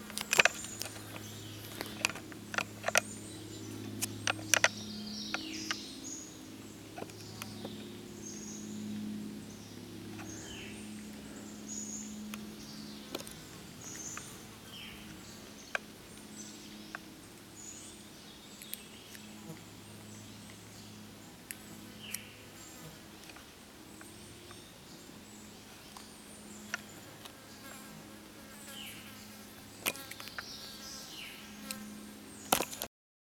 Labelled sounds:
Canada Warbler (Cardellina canadensis)
- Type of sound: song